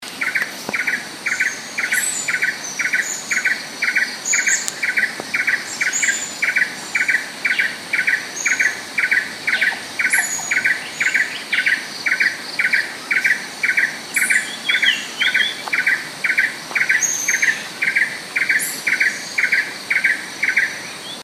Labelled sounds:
Blue-eared Barbet (Psilopogon duvaucelii)
- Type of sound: song
- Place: Khao Sok Riverside Cottages, near Khao Sok National Park, Thailand
- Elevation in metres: 70
- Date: 2016-02-26 07:15
- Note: Recorded with iPhone 4s near main lodge grounds. Signal amplified significantly